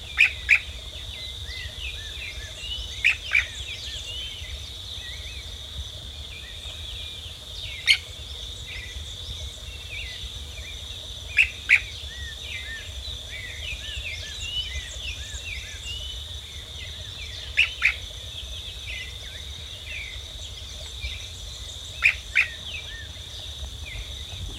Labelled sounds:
Maranon Crescentchest (Melanopareia maranonica)
- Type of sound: call